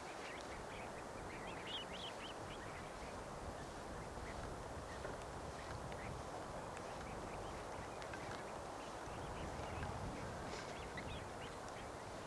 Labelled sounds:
Dunlin (Calidris alpina)